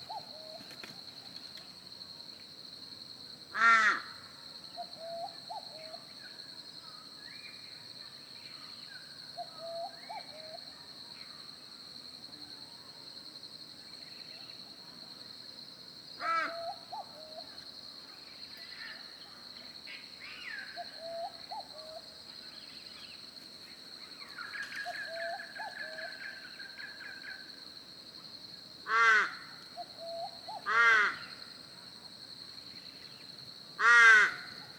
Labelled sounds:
Torresian Crow (Corvus orru)
- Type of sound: call